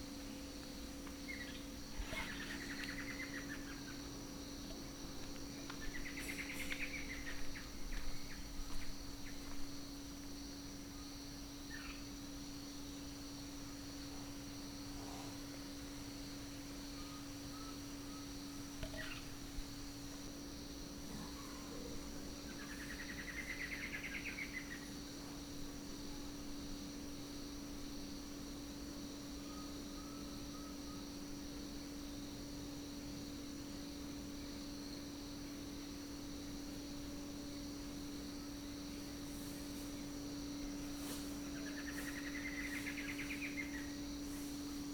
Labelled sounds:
Large-billed Antwren (Herpsilochmus longirostris)